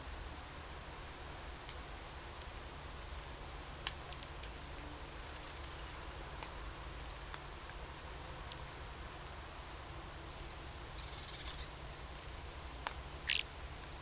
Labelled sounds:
Bohemian Waxwing (Bombycilla garrulus)
- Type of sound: song